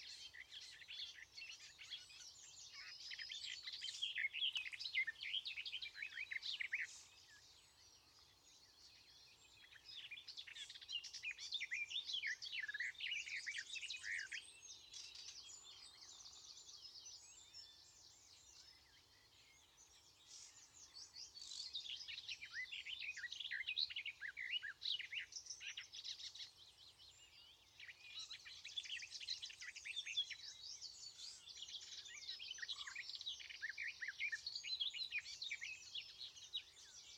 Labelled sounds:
Garden Warbler (Sylvia borin)
- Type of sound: song